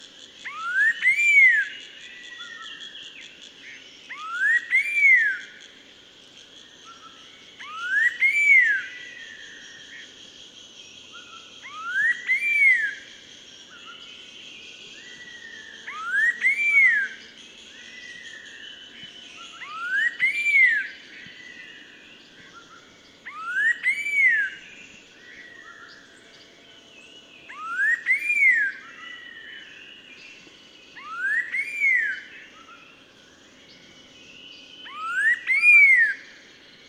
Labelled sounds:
Red-tailed Laughingthrush (Trochalopteron milnei)
- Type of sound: song
- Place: Baihualing, Gaoligongshan, Yunnan, China
- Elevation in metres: 2600
- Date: 2014-04-26 10:18
- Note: Slightly different song (or call?) type compared to XC201351